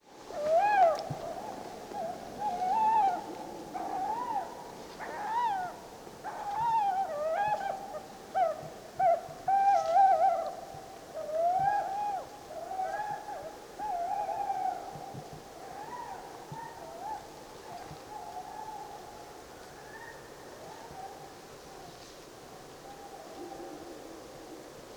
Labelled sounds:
Tawny Owl (Strix aluco)
- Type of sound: alarm call, call, flight call
- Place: La Tour-du-Meix, Jura, Bourgogne-Franche-Comté, France
- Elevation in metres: 550
- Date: 2021-02-26 00:00